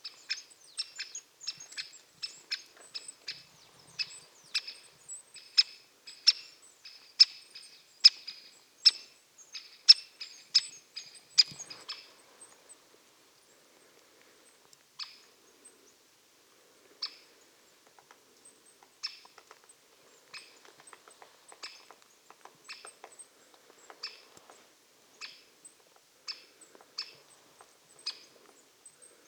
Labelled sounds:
Great Spotted Woodpecker (Dendrocopos major)